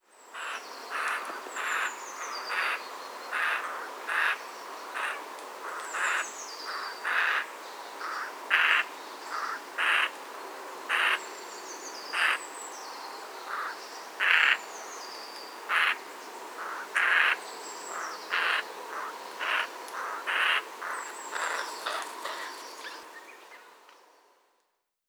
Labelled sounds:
Eurasian Jay (Garrulus glandarius)
- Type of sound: call, subsong
- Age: adult
- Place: Måsalycke mosse, Simrishamn Municipality, Skåne County, Sweden
- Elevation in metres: 110
- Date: 2024-02-24 10:00
- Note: Faint calls or a type of subsong coming from the top of some pine trees. Then the bird flew away